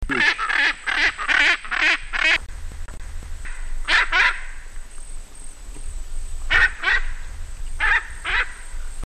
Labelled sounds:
Hyacinth Macaw (Anodorhynchus hyacinthinus)
- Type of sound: song
- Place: nascente do corrego Água Branca, Goiatins, Tocantins, Brazil
- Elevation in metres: 220
- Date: 2009-06-22